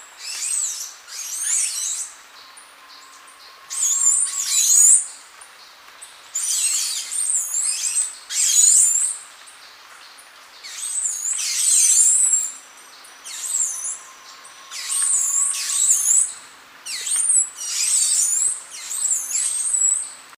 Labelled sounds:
Olive-backed Tanager (Mitrospingus oleagineus)
- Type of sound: song